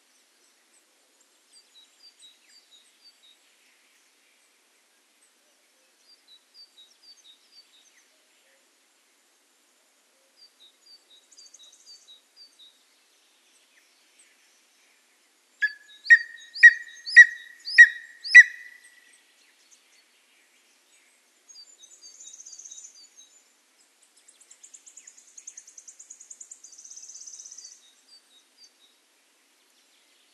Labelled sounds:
Greater Spotted Eagle (Clanga clanga)
- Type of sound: call